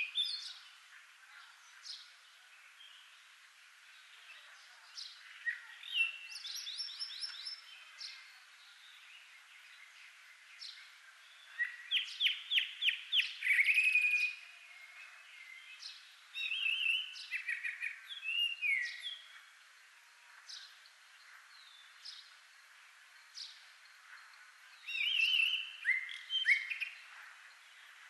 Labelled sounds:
Eurasian Tree Sparrow (Passer montanus)